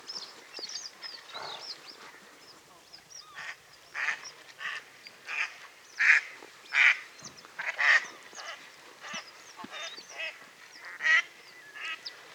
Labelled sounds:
Western Yellow Wagtail (Motacilla flava)
- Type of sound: flight call
- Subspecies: leucocephala
- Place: Zereg, Khovd, Mongolia
- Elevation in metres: 1100
- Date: 2022-09-04 08:30